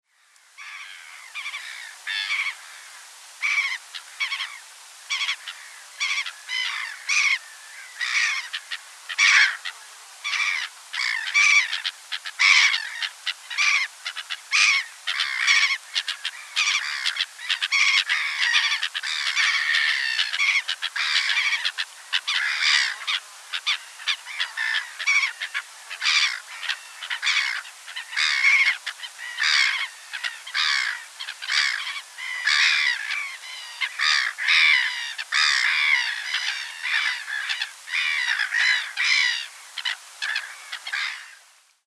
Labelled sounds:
Brown-hooded Gull (Chroicocephalus maculipennis)
- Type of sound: song
- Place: Laguna de Rocha, Rocha, Uruguay
- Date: 2004-09-18